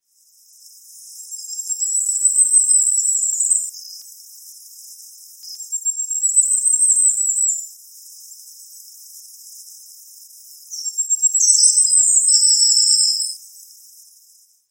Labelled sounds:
Common Firecrest (Regulus ignicapilla)
- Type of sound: song
- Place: Kungsbacka Municipality, Halland County, Sweden
- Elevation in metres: 20
- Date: 2023-06-08 08:30
- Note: shortened intervals high-pass filter 5000 Hz. 8 dB noise reduction